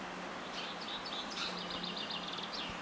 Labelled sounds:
Common Chaffinch (Fringilla coelebs)
- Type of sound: song
- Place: Algajola, Haute-Corse, Corse, France
- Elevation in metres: 20
- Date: 2021-07-12 14:00